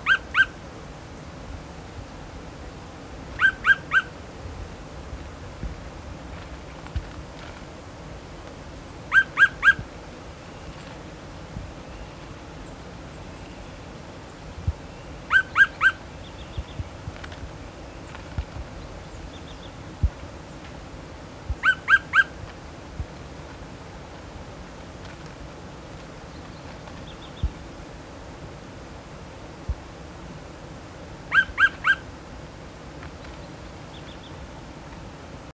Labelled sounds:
Blackish Tapaculo (Scytalopus latrans)
- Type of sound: call